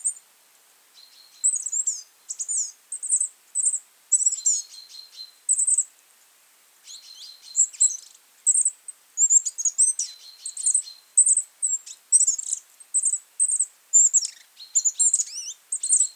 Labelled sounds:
Goldcrest (Regulus regulus)